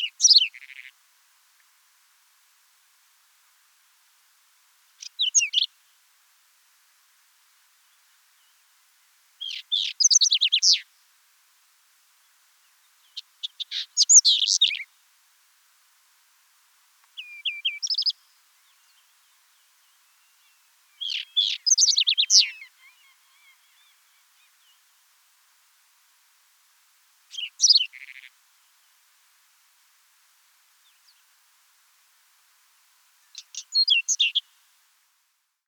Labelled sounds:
Whinchat (Saxicola rubetra)
- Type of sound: song